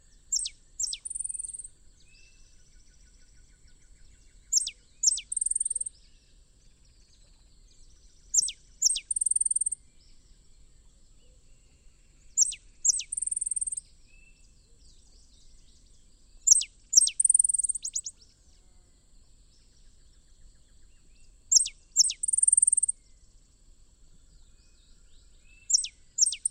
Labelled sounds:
Black-chested Sparrow (Peucaea humeralis)
- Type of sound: song
- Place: Presa de los carros, Chietla, Puebla, Mexico
- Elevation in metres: 1100
- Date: 2016-08-10 07:00
- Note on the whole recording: wildtronics mono amplified DR05 very nice recording